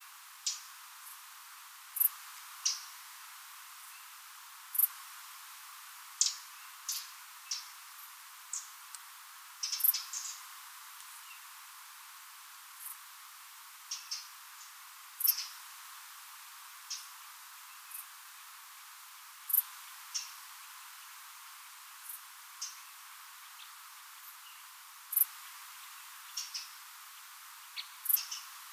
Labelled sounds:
Eurasian Wren (Troglodytes troglodytes)
- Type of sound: call
- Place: Augsburg, Siebentischwald, Siebenbrunner Quellflur (north), Germany
- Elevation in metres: 500
- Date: 2014-08-30 07:30